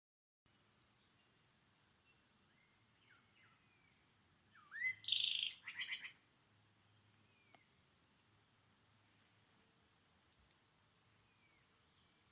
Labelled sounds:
Blue Mockingbird (Melanotis caerulescens)
- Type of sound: song, subsong
- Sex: female, male
- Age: adult
- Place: Morelia, Michoacán, Mexico
- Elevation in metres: 2300
- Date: 2020-03-14 08:48